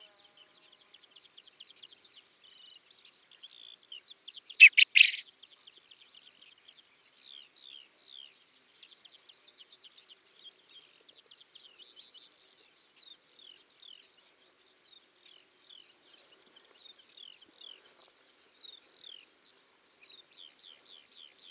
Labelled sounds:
Japanese Quail (Coturnix japonica)
- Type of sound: song